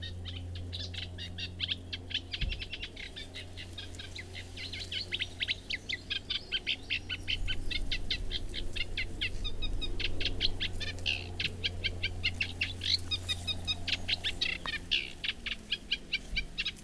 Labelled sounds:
Eurasian Reed Warbler (Acrocephalus scirpaceus)
- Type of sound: song
- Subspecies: scirpaceus
- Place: Mendip District(near Meare), Somerset, England, United Kingdom
- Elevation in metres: 0
- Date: 2019-04-28 10:39